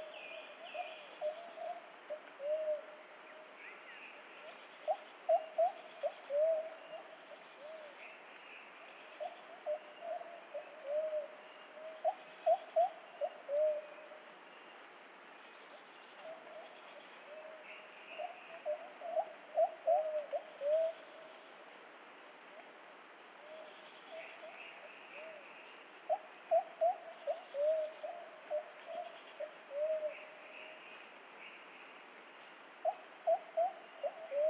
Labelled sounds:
Plumbeous Pigeon (Patagioenas plumbea)
- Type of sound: song